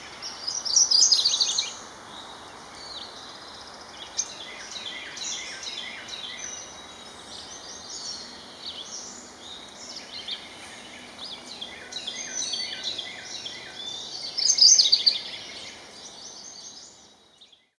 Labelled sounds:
Mourning Warbler (Geothlypis philadelphia)